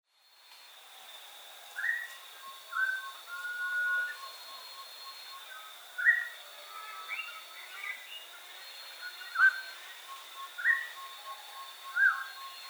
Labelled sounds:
Brown Illadopsis (Illadopsis fulvescens)
- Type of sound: call, song
- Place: Bigodi Swamp, southeast of Kibale NP, Bunyoro, Uganda
- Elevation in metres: 1200
- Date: 2015-03-06 06:22
- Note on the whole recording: Two individuals vocalizing from dense vegetation. Habitat: secondary evergreen forest, swamp, garden